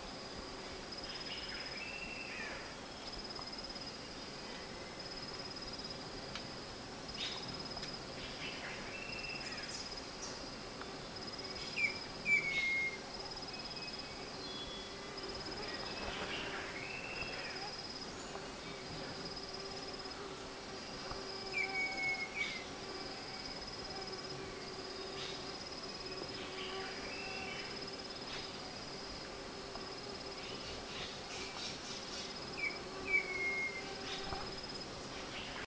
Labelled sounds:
Grey-collared Becard (Pachyramphus major)
- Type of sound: song